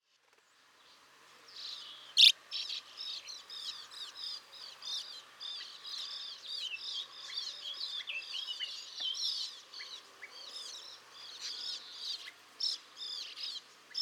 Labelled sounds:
Sand Martin (Riparia riparia)
- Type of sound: call, flight call
- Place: Tiszagyenda, Tiszafüred District, Jász-Nagykun-Szolnok, Hungary
- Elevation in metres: 90
- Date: 2021-07-02 8:04